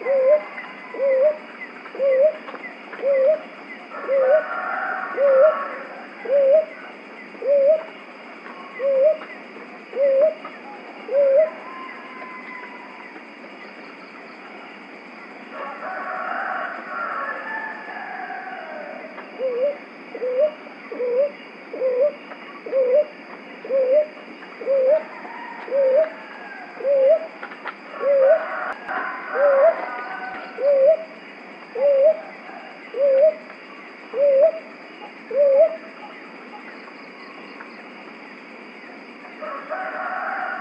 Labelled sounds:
Brown Hawk-Owl (Ninox scutulata)
- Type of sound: song